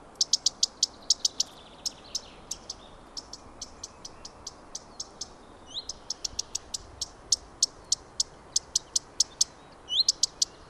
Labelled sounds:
Common Redstart (Phoenicurus phoenicurus)
- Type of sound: alarm call